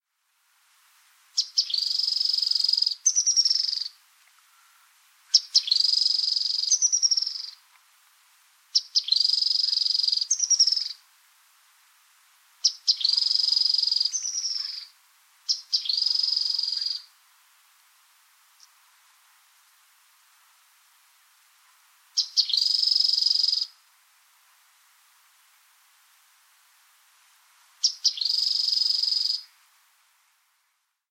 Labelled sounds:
Namaqua Warbler (Phragmacia substriata)
- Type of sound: duet, song
- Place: Traka, Willowmore district, Eastern Cape, South Africa
- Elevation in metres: 900
- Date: 2017-09-14 07:37
- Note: Pair calling from an Acacia and reed-lined dry riverbed